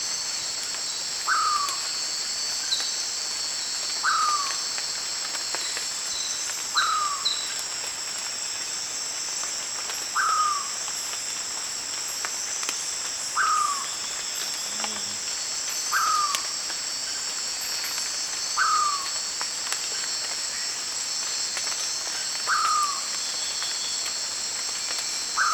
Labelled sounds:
Ocellated Poorwill (Nyctiphrynus ocellatus)
- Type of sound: song
- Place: Shiripuno Lodge & Shiripuno Research Center, Ecuador
- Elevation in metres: 230
- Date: 2013-10-06 18:00